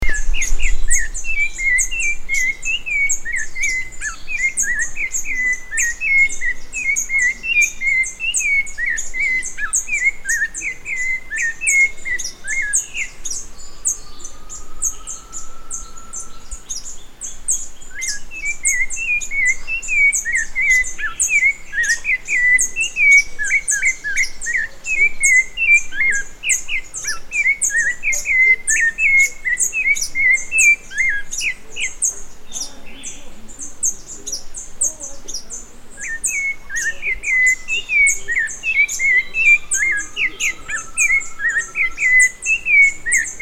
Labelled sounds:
Rufous-bellied Thrush (Turdus rufiventris)
- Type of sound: song
- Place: Macaé de Cima, Nova Friburgo, RJ, Brazil
- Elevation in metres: 1300
- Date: 2014-10-04 15:07